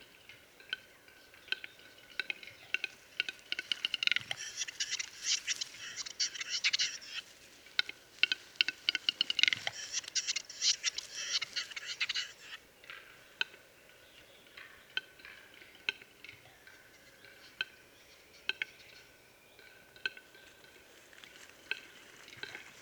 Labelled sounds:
Western Capercaillie (Tetrao urogallus)
- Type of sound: song